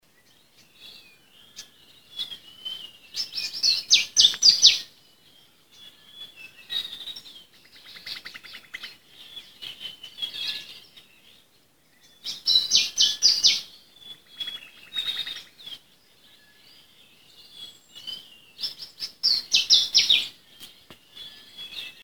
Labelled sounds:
Grey Sunbird (Cyanomitra veroxii)
- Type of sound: song
- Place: Addo Elephant National Park, Western District, Eastern Cape, South Africa
- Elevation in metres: 220
- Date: 2014-09-07 09:00